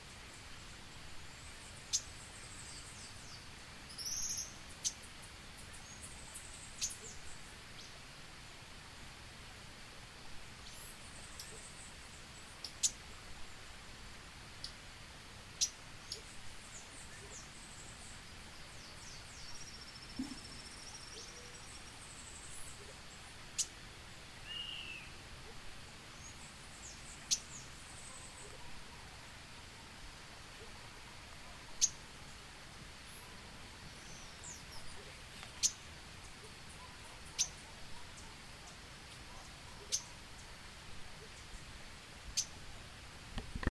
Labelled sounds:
Mourning Warbler (Geothlypis philadelphia)
- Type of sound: call